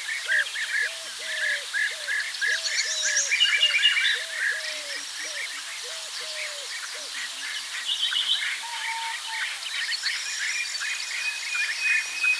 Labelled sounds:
European Bee-eater (Merops apiaster)
- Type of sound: flight call